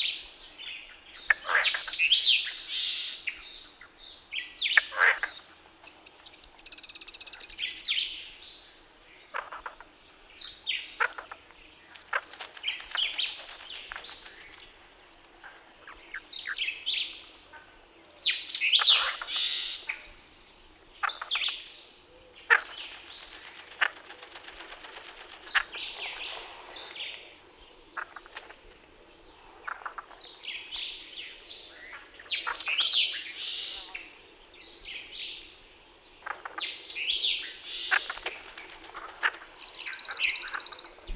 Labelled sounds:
Great Lizard Cuckoo (Coccyzus merlini)
- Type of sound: call